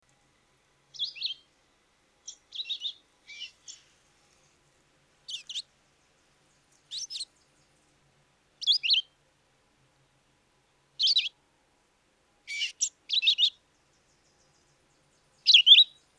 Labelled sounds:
Philadelphia Vireo (Vireo philadelphicus)
- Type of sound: song
- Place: Pipeline Mainline Road, Fort Nelson, British Columbia, Canada
- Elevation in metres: 300
- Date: 2014-06-01 15:00
- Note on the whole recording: song the same bird as in XC189432, in response to playback